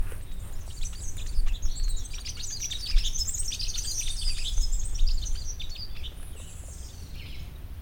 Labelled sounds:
Yellow-thighed Brushfinch (Atlapetes tibialis)
- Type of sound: song
- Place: Poas Volcano, Costa Rica
- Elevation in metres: 2200
- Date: 2022-04-23 06:00